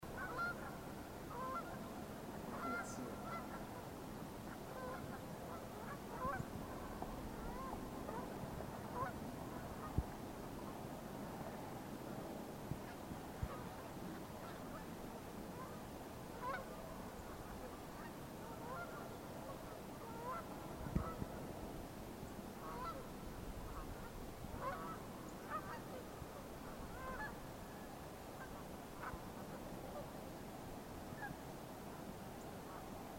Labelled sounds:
Canada Goose (Branta canadensis)
- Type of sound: call, flight call
- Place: Bombay Hook NWR, Kent, Delaware, United States
- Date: 2012-12-28 15:25